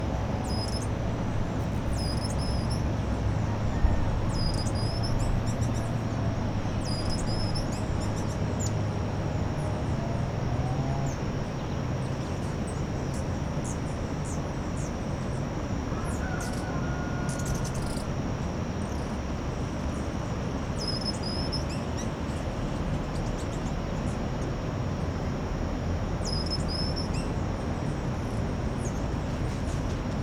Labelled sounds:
Steely-vented Hummingbird (Saucerottia saucerottei)
- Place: Villa del Sol - el solar para observación aves, Villamaría, Caldas, Colombia
- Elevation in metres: 1400
- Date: 2021-01-09 09:00